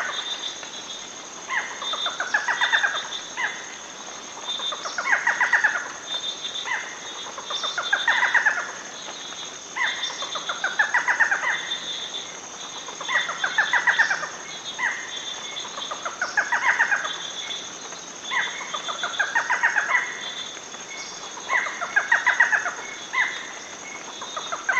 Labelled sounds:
Plumbeous Forest Falcon (Micrastur plumbeus)